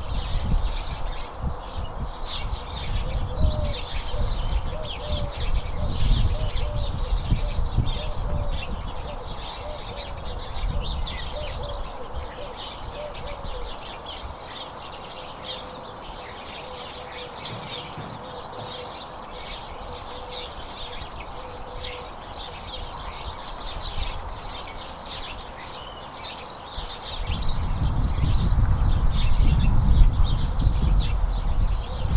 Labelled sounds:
House Sparrow (Passer domesticus)
- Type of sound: call